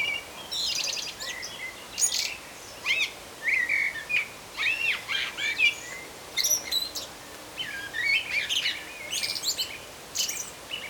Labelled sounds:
Common Blackbird (Turdus merula)
- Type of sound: subsong